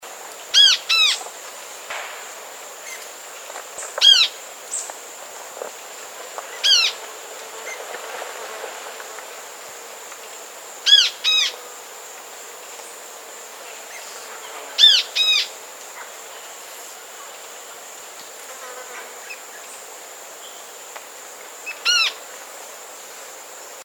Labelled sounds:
Guianan Streaked Antwren (Myrmotherula surinamensis)
- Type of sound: call
- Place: Iwokrama Forest, Guyana
- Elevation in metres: 50
- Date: 2006-11-23 12:14